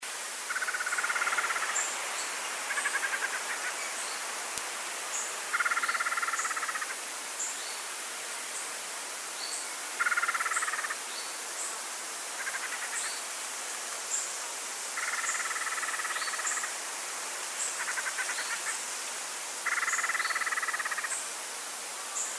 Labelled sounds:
Bolivian Slaty Antshrike (Thamnophilus sticturus)
- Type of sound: call
- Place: Jardin Botanico Santa Cruz, Bolivia
- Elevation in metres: 400
- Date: 2001-08-29 11:00